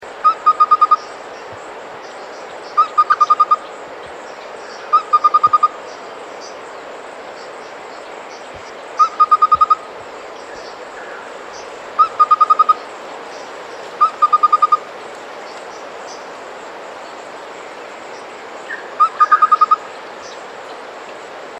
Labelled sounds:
Yellow-rumped Tinkerbird (Pogoniulus bilineatus)
- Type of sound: song
- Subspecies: fischeri
- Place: Arabuko-Sokoke Forest, Kenya
- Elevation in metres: 60
- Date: 2009-07-02